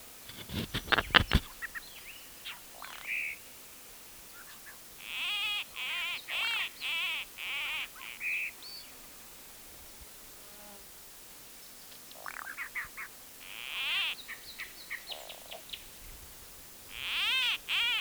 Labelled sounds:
Peruvian Plantcutter (Phytotoma raimondii)
- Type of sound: song
- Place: Chaucayan, Áncash, Peru
- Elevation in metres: 1450
- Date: 2019-11-14 06:00